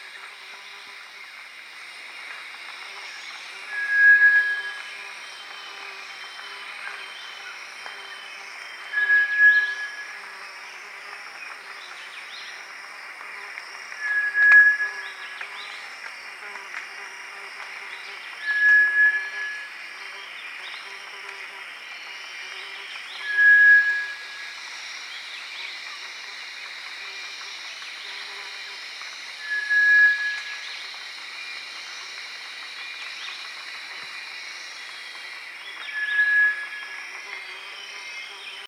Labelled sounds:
Cinereous Tinamou (Crypturellus cinereus)
- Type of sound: song